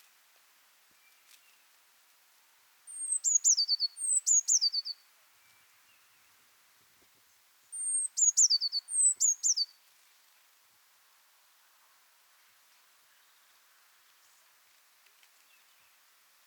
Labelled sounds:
Eurasian Blue Tit (Cyanistes caeruleus)